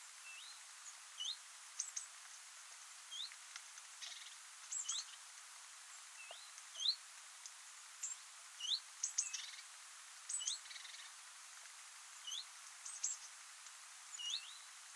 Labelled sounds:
Willow Warbler (Phylloscopus trochilus)
- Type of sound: call